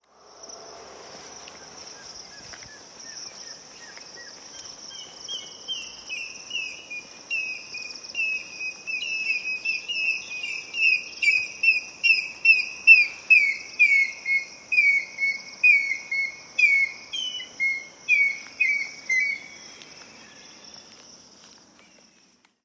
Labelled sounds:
African Grey Hornbill (Lophoceros nasutus)
- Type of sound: call
- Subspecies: nasutus
- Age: adult
- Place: University of Ghana campus, Accra, Ghana
- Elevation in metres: 80
- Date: 2021-11-23 06:33
- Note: Multiple birds calling from tree tops